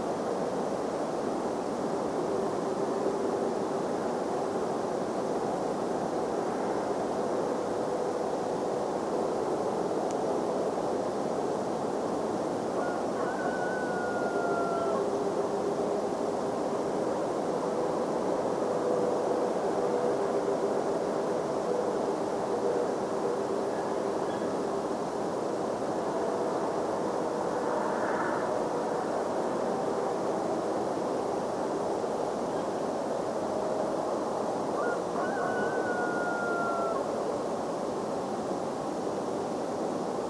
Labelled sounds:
Eurasian Bittern (Botaurus stellaris)
- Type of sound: nocturnal flight call